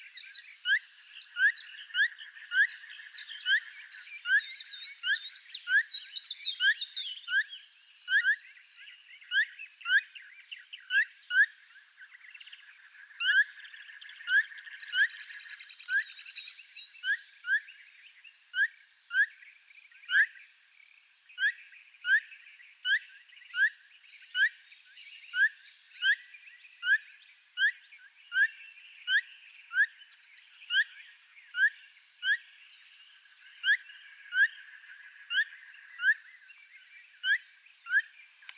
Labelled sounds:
Phainopepla (Phainopepla nitens)
- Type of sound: call